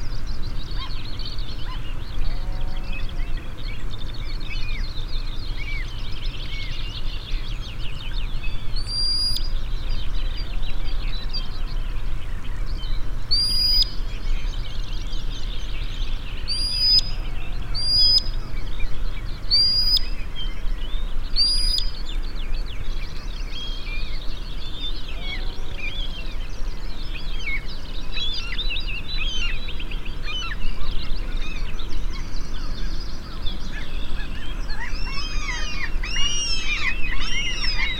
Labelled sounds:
Common Sandpiper (Actitis hypoleucos)